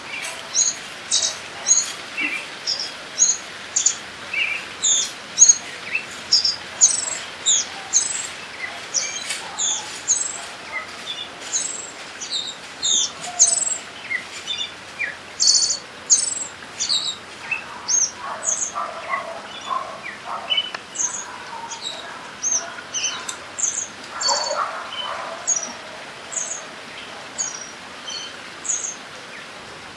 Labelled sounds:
Creamy-bellied Thrush (Turdus amaurochalinus)
- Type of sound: song
- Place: Reserva do Setor Sítio de Recreio Caraíbas-Goiânia, Goiás, Brazil
- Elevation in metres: 750
- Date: 2021-08-05 17:21